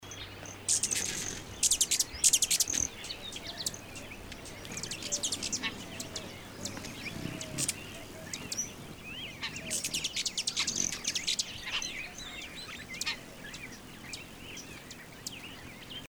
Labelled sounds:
Broad-tailed Hummingbird (Selasphorus platycercus)
- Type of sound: call
- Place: Portal, Arizona, United States
- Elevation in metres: 1400
- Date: 2011-05-13 08:52